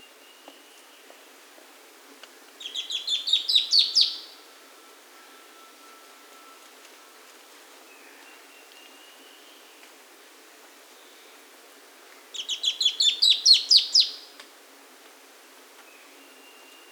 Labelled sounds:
Black-throated Antbird (Myrmophylax atrothorax)
- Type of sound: song
- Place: Near Faz Araçatuba, Lambari D'Oeste, Mato Grosso, Brazil
- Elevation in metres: 220
- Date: 2013-06-19 08:00